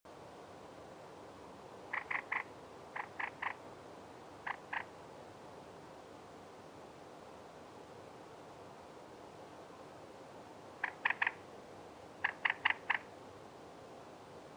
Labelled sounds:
Common Moorhen (Gallinula chloropus)
- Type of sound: flight call
- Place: Arnhem, Arnhem, Gelderland, Netherlands
- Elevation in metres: 10
- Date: 2016-05-10 03:00